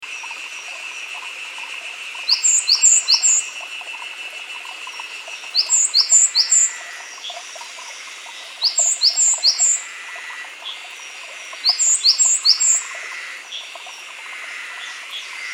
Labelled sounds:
Yellow-bellied Tit (Pardaliparus venustulus)
- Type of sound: song
- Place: Longcanggou, Yingjing, Sichuan, China
- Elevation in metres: 1200
- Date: 2013-05-26 12:10